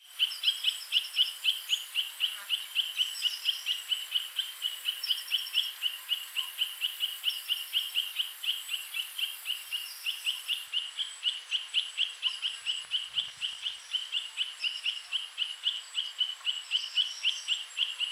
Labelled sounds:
Stripe-throated Bulbul (Pycnonotus finlaysoni)
- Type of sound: call
- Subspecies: eous
- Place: Ban Khounkeo, Phou Hin Poun NPA, Khammouane, Laos
- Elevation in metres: 220
- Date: 2021-07-14 18:00